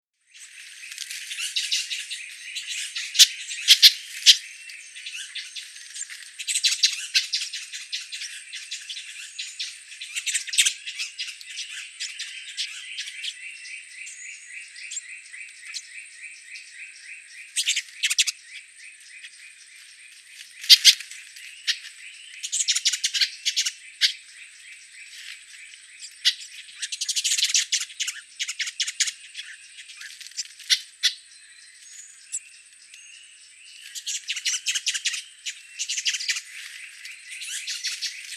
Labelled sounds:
Scarlet-rumped Tanager (Ramphocelus passerinii)
- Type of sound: call
- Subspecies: passerinii
- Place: La Selva biological station, Heredia, Costa Rica
- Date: 2010-03-13 17:00
- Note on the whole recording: (Background: Cocoa Woodcreeper, Bright-rumped Attila, Black-throated Wren)